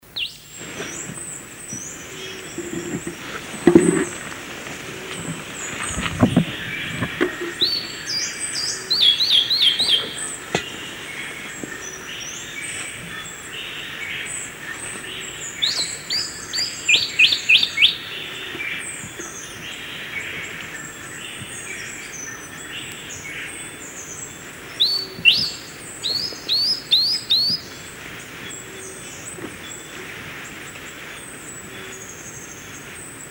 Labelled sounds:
White-rimmed Brushfinch (Atlapetes leucopis)
- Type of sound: song
- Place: Napo: pass of Cord. de los Guacamayos, Ecuador
- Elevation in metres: 2300
- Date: 1995-03-13 07:40